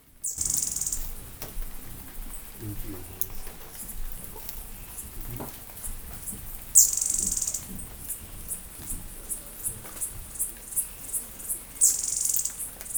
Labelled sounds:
Cinnamon Flycatcher (Pyrrhomyias cinnamomeus)
- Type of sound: song
- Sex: male
- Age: adult
- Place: Cosanga, Quijos, Napo, Ecuador
- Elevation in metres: 2100
- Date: 2023-09-19 15:00
- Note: Trimmed and normalized